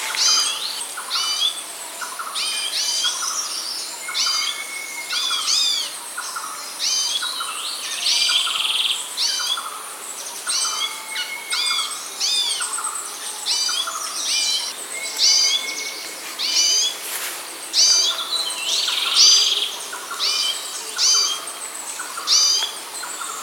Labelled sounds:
Vietnamese Greenfinch (Chloris monguilloti)
- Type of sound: call
- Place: Phường 4 (near Thành phố Đà Lạt), Thành phố Đà Lạt, Lâm Đồng, Vietnam
- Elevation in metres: 1400
- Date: 2018-03-31 06:50
- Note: Small flock in open pine forest at Suoi Tia area